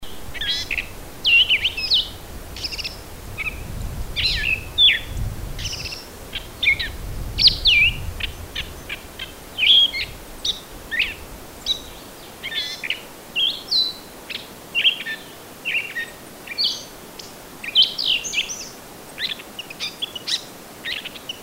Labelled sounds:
Grey Catbird (Dumetella carolinensis)
- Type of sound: song
- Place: Cherohala Skyway, Huckleberry Knob, Nantahala National Forest, North Carolina, United States
- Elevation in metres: 1600
- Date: 2010-05-26